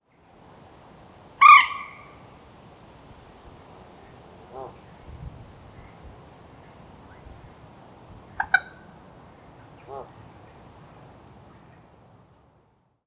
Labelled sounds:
Common Moorhen (Gallinula chloropus)
- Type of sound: call
- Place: Coombe Country park, Coventry, Warwickshire, England, United Kingdom
- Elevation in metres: 80
- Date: 2020-10-15 14:13